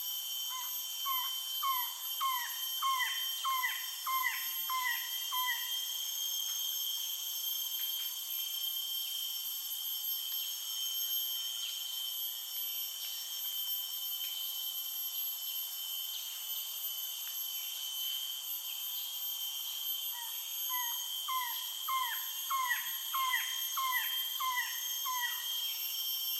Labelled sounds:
Red-naped Trogon (Harpactes kasumba)
- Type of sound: call
- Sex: male
- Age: adult
- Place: Panti Bird Sanctuary, Johor, Malaysia
- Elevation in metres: 10
- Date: 2023-09-03 08:38